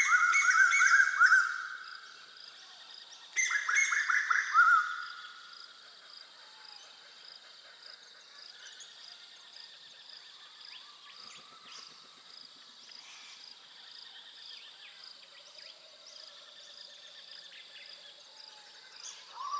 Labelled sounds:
Pacific Koel (Eudynamys orientalis)